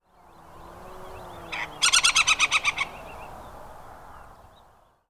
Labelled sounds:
Great Spotted Cuckoo (Clamator glandarius)
- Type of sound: call
- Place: León (near Chozas de Abajo), León, Castile and León, Spain
- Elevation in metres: 900
- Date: 2024-02-15 11:15